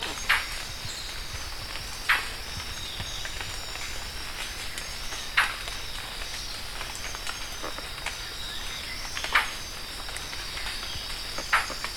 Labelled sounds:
Black-bellied Gnateater (Conopophaga melanogaster)
- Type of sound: call
- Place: Carajás, Aguas Claras area, Pará, Brazil
- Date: 2005-01-20 08:00
- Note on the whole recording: ID certainty 100%. (Archiv. tape 356 side B track 11 seq. A)